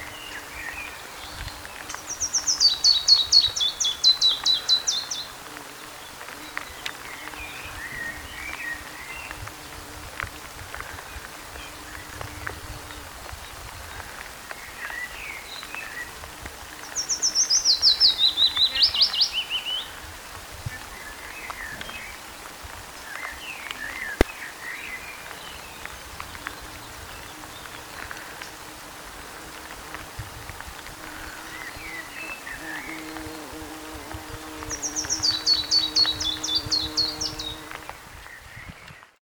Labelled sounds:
Willow Warbler (Phylloscopus trochilus)